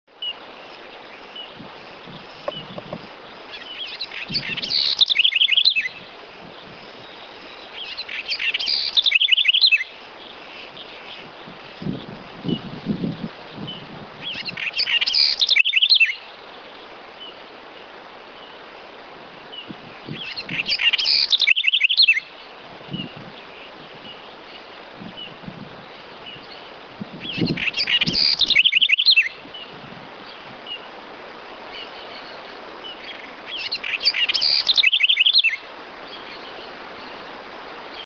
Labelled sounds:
House Wren (Troglodytes aedon)
- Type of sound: song
- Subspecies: musculus
- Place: São Domingos, State of Goiás, Brazil
- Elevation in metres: 800
- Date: 2014-08-19 08:35
- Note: Serra Geral, boundary Bahia state